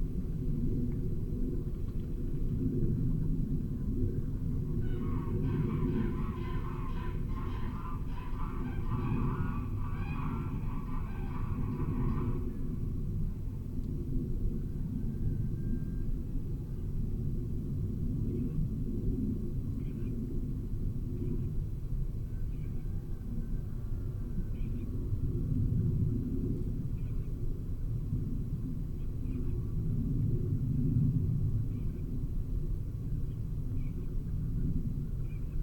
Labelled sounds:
Tawny Owl (Strix aluco)
- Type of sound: call